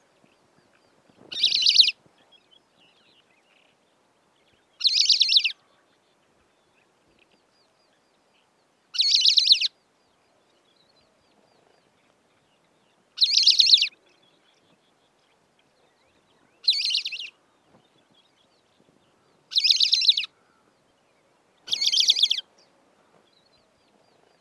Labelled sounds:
White-throated Canary (Crithagra albogularis)
- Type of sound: song
- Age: adult
- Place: Aberdeen Plain (near Noagashoogte), Western District, Eastern Cape, South Africa
- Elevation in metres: 500
- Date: 2022-05-08 10:00
- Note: Bird sitting at the top of a low bush in the sun on a winter's morning and singing in between preening